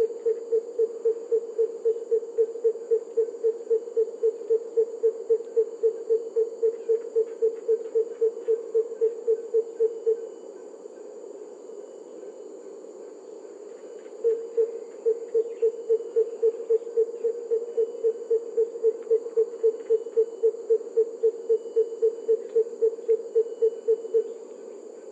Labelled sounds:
Red-crowned Barbet (Psilopogon rafflesii)
- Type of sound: call